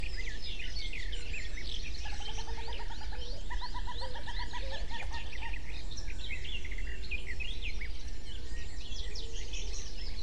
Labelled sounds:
Common Cuckoo (Cuculus canorus)
- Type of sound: call, song
- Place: Bishops Wood, near Chipnall, Shropshire/Staffordshire, England, United Kingdom
- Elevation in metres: 140
- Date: 2022-06-08 06:30